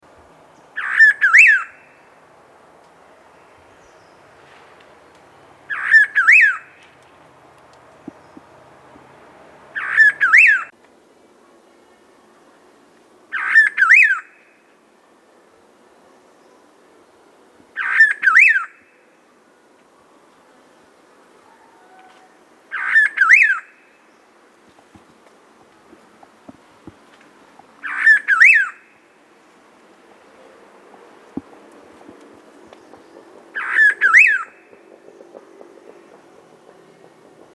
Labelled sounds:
Silver-eared Laughingthrush (Trochalopteron melanostigma)
- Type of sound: call
- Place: Doi Inthanon National Park, North Western Thailand, Thailand
- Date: 1998-01-12
- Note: clear repeated call. Often split as Silver-eared Laughingthrush